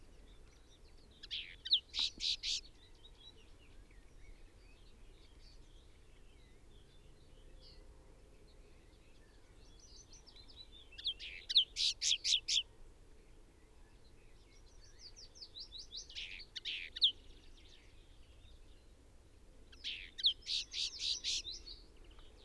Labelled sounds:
Common Linnet (Linaria cannabina)
- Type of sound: song
- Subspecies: cannabina
- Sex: male
- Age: adult
- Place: Ryedale District, (near West Lutton), North Yorkshire, England, United Kingdom
- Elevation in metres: 100
- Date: 2021-04-30 07:42